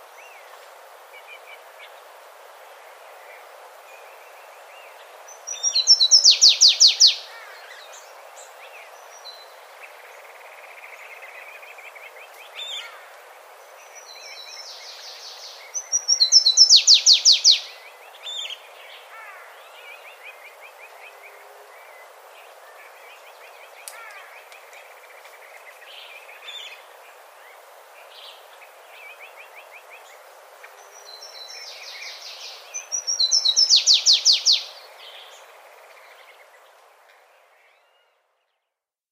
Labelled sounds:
Flavescent Warbler (Myiothlypis flaveola)
- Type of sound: song